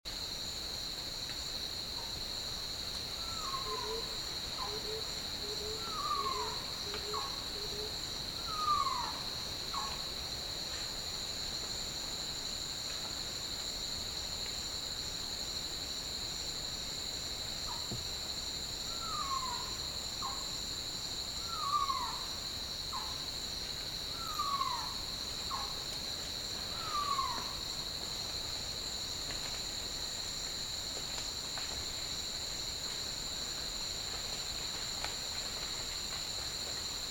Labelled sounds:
Pavonine Quetzal (Pharomachrus pavoninus)
- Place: PNN Chiribiquete, cunaré- Amú, Colombia
- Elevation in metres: 350
- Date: 2001-01-02